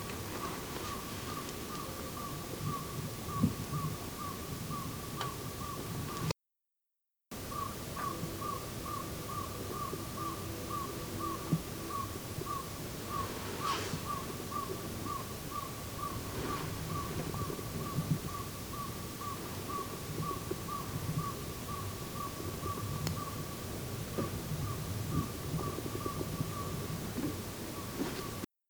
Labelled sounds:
Northern Saw-whet Owl (Aegolius acadicus)
- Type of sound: call